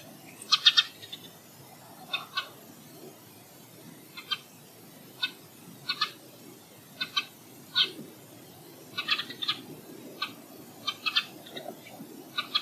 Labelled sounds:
Eurasian Tree Sparrow (Passer montanus)